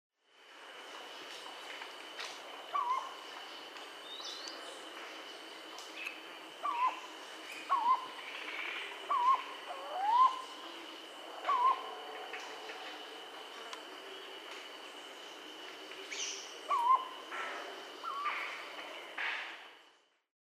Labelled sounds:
Purple-throated Fruitcrow (Querula purpurata)
- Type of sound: song
- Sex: male
- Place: Sinop, Mato Grosso, Brazil
- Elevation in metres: 360
- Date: 2016-08-02 05:30